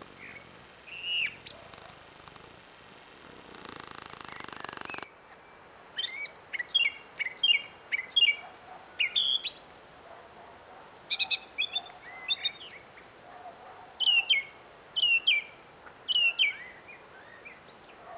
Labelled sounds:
Song Thrush (Turdus philomelos)
- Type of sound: song